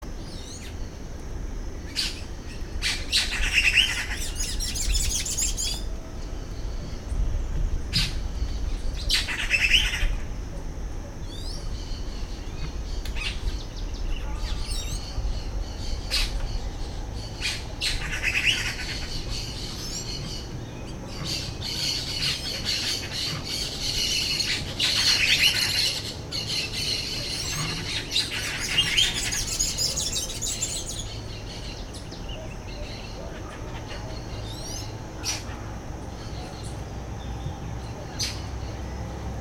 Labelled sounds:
Black-headed Saltator (Saltator atriceps)
- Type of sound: call, song
- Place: Arenal Observatory Lodge, Fortuna, Costa Rica
- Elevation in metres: 260
- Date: 2017-01-14 06:30